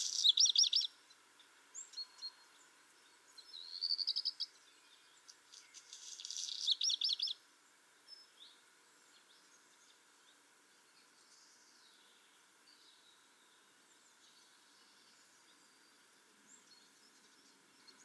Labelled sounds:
Black Redstart (Phoenicurus ochruros)
- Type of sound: song